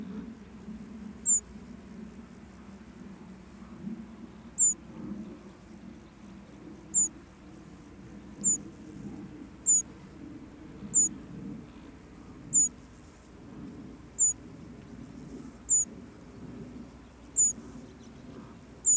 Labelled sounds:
Dunnock (Prunella modularis)
- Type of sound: call
- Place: Gmina Góra (near Radosław), Góra County, Lower Silesian Voivodeship, Poland
- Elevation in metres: 80
- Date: 2021-09-07 12:00
- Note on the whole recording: Large meadows complex in a small river valley. Call from the ground - fresh hay. Presumably Dunnock. Recorder Zoom H5 + Sennheisser MKE 600. No edit